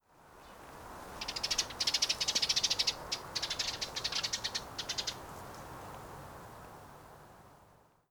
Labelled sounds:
Eurasian Tree Sparrow (Passer montanus)
- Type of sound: alarm call
- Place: Baden-Württemberg (near Vaihingen an der Enz), Stuttgart, Baden-Württemberg, Germany
- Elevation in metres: 320
- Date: 2017-02-12 17:45
- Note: Field copse, dusk